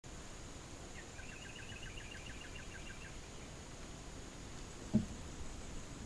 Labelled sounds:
Madagascar Swamp Warbler (Acrocephalus newtoni)
- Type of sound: song
- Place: Mahajanga Rural, Mahajanga Province, Madagascar
- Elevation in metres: 10
- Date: 2017-07-20 16:20
- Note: Brief trill given from dense reeds in tidal mangroves